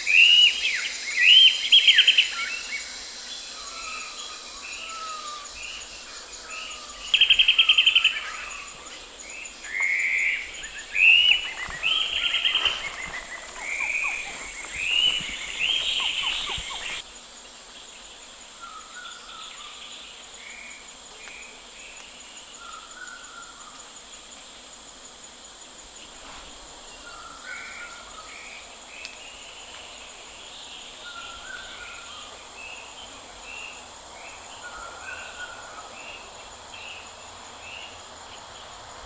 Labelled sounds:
White-breasted Mesite (Mesitornis variegatus)
- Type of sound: song